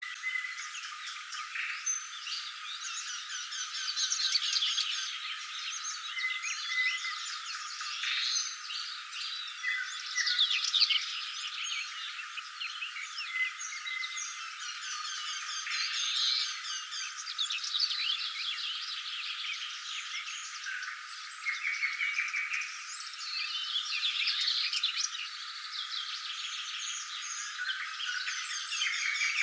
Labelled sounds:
Eurasian Wryneck (Jynx torquilla)
- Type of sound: call
- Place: Cheboksary, gorod Cheboksary, Республика Чувашская - Чувашия, Russian Federation
- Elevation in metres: 190
- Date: 2014-05-22 11:00